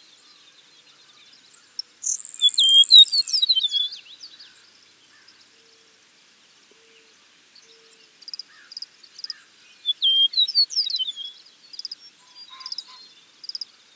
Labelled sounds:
Eastern Meadowlark (Sturnella magna)
- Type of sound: song